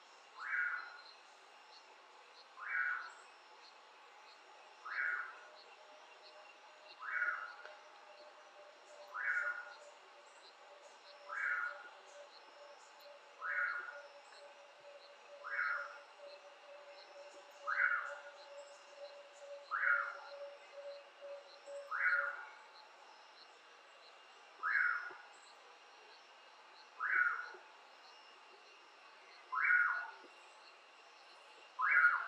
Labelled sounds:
Tawny-bellied Screech Owl (Megascops watsonii)
- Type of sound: song